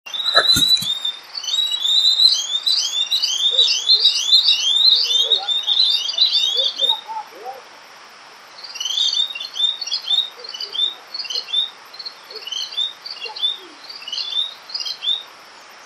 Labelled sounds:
Brown Jacamar (Brachygalba lugubris)
- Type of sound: song
- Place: Britânia, Goiás, Brazil
- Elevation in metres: 280
- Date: 2018-08-25 7:58